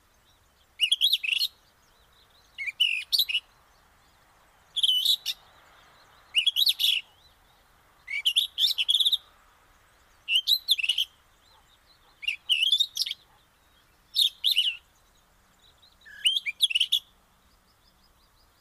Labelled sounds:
Rufous-tailed Scrub Robin (Cercotrichas galactotes)
- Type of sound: song